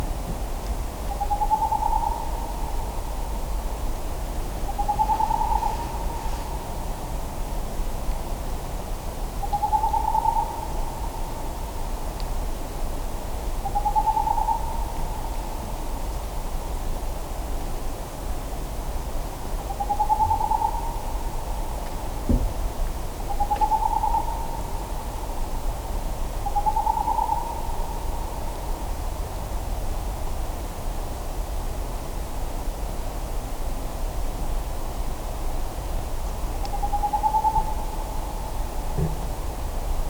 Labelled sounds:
Boreal Owl (Aegolius funereus)
- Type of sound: song
- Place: Östervålaområdet, Uppland, Sweden
- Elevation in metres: 60
- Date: 2021-03-16 21:02